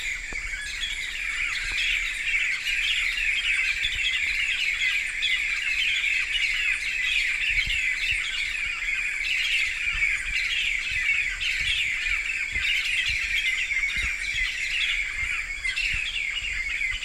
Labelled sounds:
Black Nunbird (Monasa atra)
- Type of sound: call, song
- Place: Tarumanzinho River, Manaus, Amazonas, Brazil
- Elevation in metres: 10
- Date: 2014-03-14 11:00